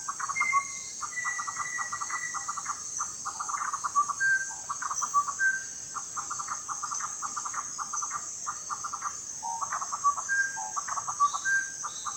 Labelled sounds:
Song Wren (Cyphorhinus phaeocephalus)